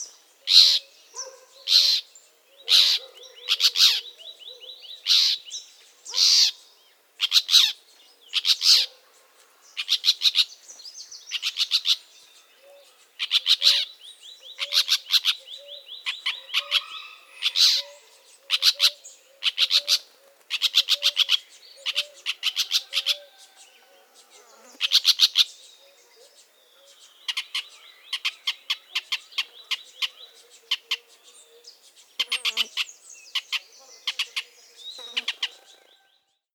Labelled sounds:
House Wren (Troglodytes aedon)
- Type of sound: call
- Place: Mana Dulce, Cundinamarca, Colombia
- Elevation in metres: 380
- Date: 2020-05-18 06:30
- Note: same ind. as XC559629